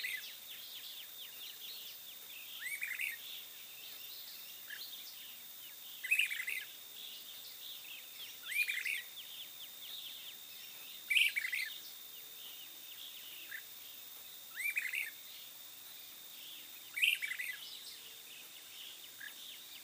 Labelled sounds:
Brown-crested Flycatcher (Myiarchus tyrannulus)
- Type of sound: dawn song